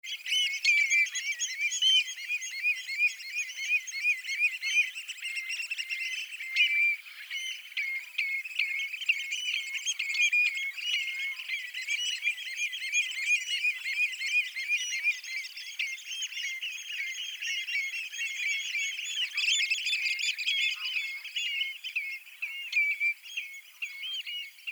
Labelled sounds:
Common Redshank (Tringa totanus)
- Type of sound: call, flight song, song
- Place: Borkum Süd, Wiesenbrüterschutzgebiet am Tüskedörsee, Niedersachsen, Germany
- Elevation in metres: 0
- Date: 2019-05-18 08:15
- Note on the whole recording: in their breeding area between Haematopus ostralegus and Limosa limosa the Redshanks sing two song types in flight, very near may way